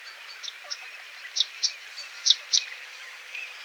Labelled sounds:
Northern Shoveler (Spatula clypeata)
- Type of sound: flight call
- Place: Arrondissement de Bar-sur-Aube (near Radonvilliers), Aube, Grand Est, France
- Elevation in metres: 140
- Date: 2022-01-01 08:00